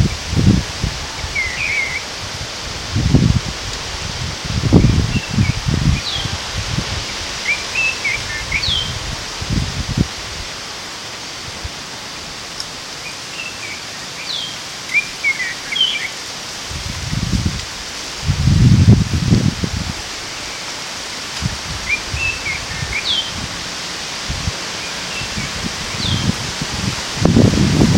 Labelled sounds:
Philippine Bulbul (Hypsipetes philippinus)
- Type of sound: flight call, song
- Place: Rodriguez, Bulacan, Central Luzon, Philippines
- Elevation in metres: 650
- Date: 2015-01-25 13:38
- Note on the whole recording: A bird was calling on a tree growing along the steep slope of a low hill by the roadside. Another bird is answering the call/song just a few meters away. It was a windy day